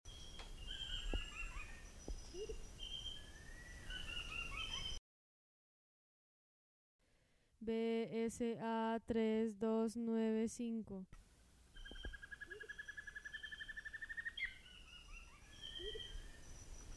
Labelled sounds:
Greyish Mourner (Rhytipterna simplex)
- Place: PNN Chiribiquete, cuñaré, Colombia
- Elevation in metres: 350
- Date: 2000-01-11